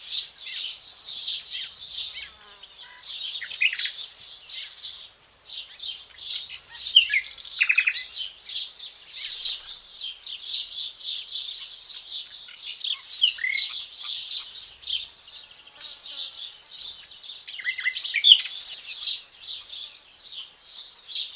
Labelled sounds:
House Sparrow (Passer domesticus)